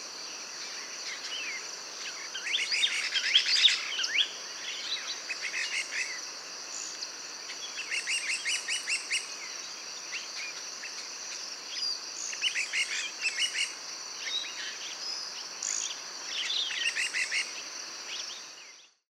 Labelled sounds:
Cardinal Woodpecker (Dendropicos fuscescens)